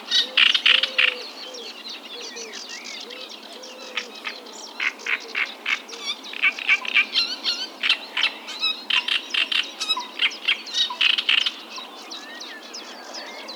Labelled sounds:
Great Reed Warbler (Acrocephalus arundinaceus)
- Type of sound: song